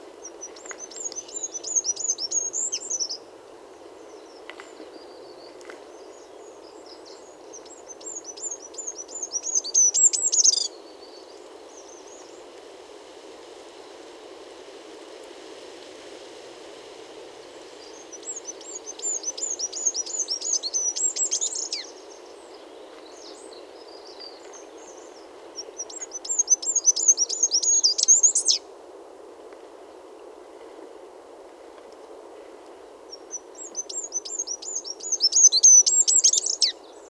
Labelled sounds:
Goldcrest (Regulus regulus)
- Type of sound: song